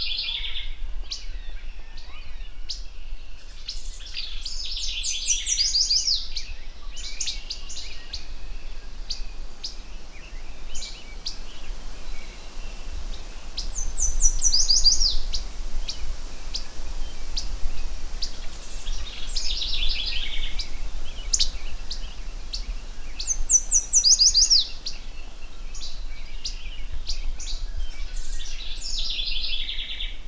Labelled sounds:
American Yellow Warbler (Setophaga aestiva)
- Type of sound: song